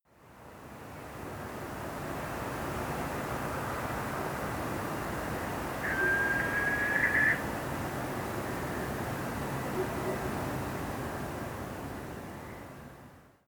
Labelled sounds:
Western Barn Owl (Tyto alba)
- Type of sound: call, nocturnal flight call
- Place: Hoboken, Antwerpen, Vlaanderen, Belgium
- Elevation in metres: 10
- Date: 2020-04-09 00:30